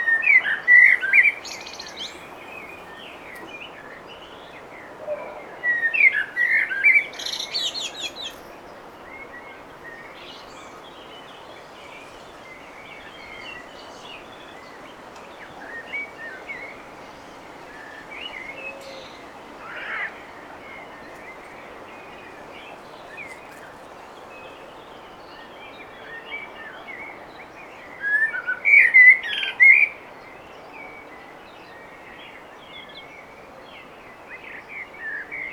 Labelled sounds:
Common Blackbird (Turdus merula)
- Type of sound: song